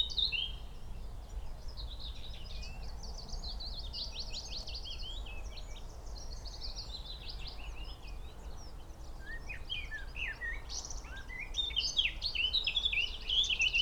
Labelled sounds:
Eurasian Blackcap (Sylvia atricapilla)
- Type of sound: song